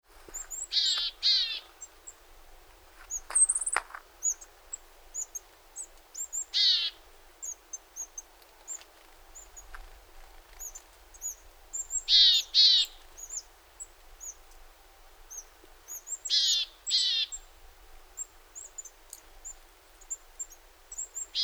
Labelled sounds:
Willow Tit (Poecile montanus)
- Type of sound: call
- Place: Gmina Lipowiec Kościelny, mławski, mazowieckie, Poland
- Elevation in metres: 160
- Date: 2017-02-14 10:30
- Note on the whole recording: Feeding bird